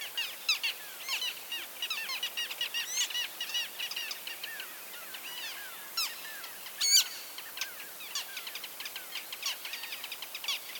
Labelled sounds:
Little Gull (Hydrocoloeus minutus)